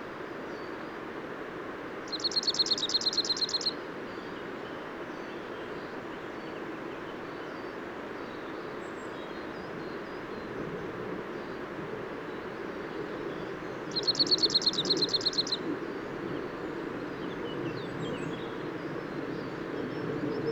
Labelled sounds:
Cirl Bunting (Emberiza cirlus)
- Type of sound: song